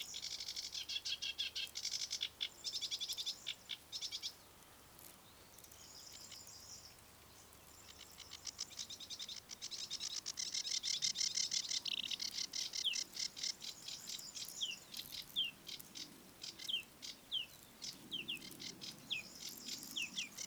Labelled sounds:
Sedge Warbler (Acrocephalus schoenobaenus)